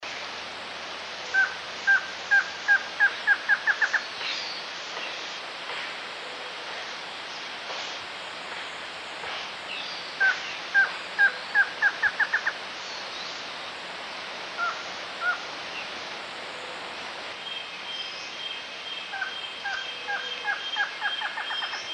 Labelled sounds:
Northern Slaty Antshrike (Thamnophilus punctatus)
- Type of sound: song
- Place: Rio Curiaú, Macapá, Amapá, Brazil
- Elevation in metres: 15
- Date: 1996-11-19 9:32
- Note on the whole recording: DCB 126-4c